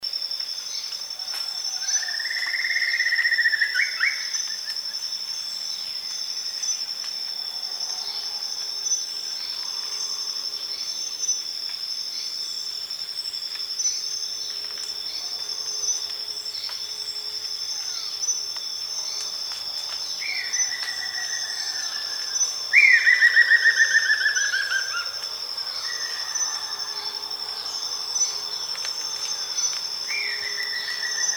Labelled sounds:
Buff-throated Woodcreeper (Xiphorhynchus guttatus)
- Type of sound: call, song
- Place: IBAMA reserve between Teresina and Altos, PI, Brazil
- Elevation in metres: 220
- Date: 1998-03-07 05:44